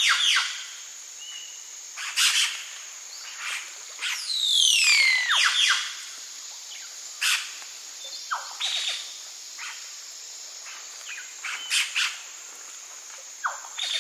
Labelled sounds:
Casqued Oropendola (Cacicus oseryi)